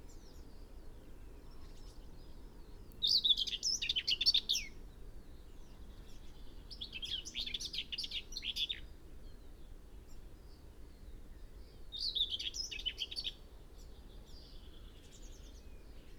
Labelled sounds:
Common Whitethroat (Curruca communis)
- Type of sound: song